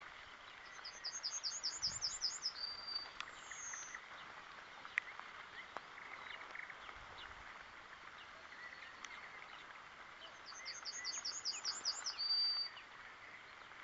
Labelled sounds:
Yellowhammer (Emberiza citrinella)
- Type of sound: song
- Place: Poretskiy rayon, Chuvashia, Russian Federation
- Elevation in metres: 80
- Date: 2013-06-08 20:00